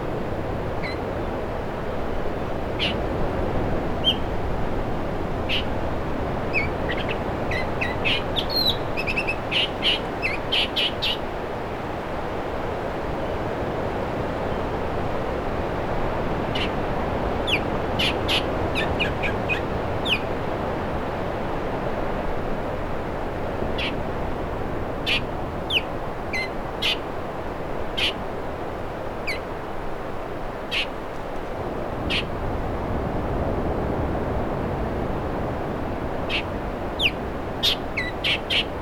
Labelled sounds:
Cook Reed Warbler (Acrocephalus kerearako)
- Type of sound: song